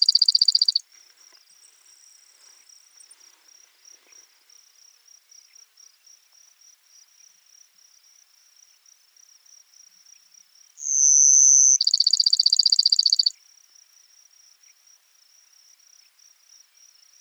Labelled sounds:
Brewer's Sparrow (Spizella breweri)
- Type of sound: song